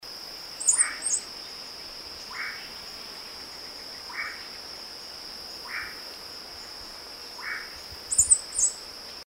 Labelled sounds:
White-bellied Crested Flycatcher (Elminia albiventris)
- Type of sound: call
- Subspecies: albiventris
- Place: Cameroon Lake Awing, Bamenda Highlands, Cameroon
- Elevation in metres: 1300
- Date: 2012-04-06